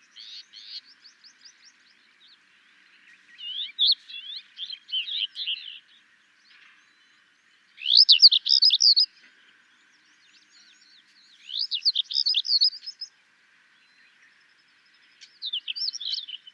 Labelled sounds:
Sykes's Lark (Galerida deva)
- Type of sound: song